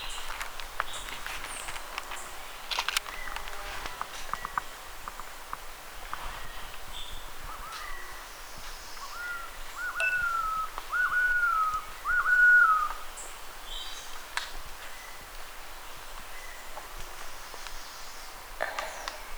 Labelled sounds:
Golden-headed Quetzal (Pharomachrus auriceps)
- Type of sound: song